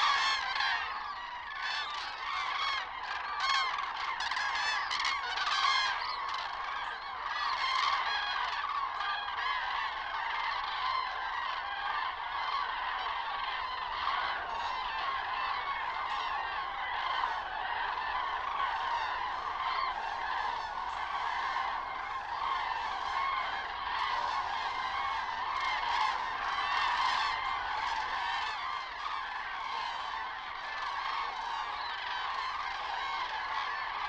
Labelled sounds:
Common Crane (Grus grus)